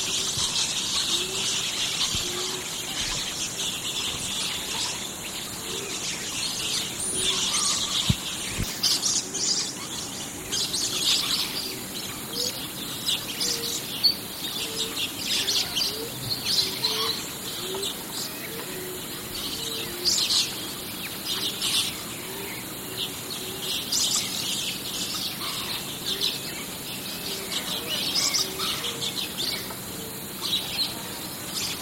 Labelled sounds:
Dusky Lory (Pseudeos fuscata)
- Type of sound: song